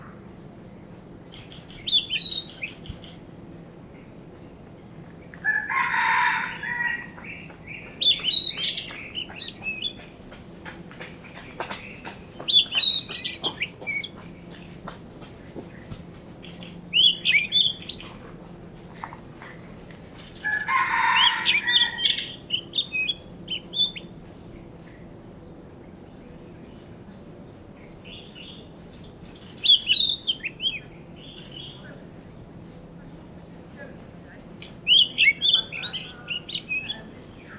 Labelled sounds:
Green-backed Flycatcher (Ficedula elisae)
- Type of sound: song
- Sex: male
- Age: adult
- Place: Rifle Range Link, CCNR, Singapore
- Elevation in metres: 50
- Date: 2022-03-20 07:53